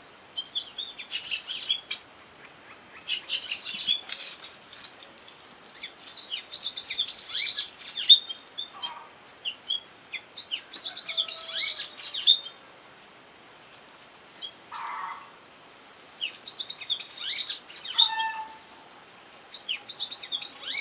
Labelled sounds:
Purple-throated Euphonia (Euphonia chlorotica)
- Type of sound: song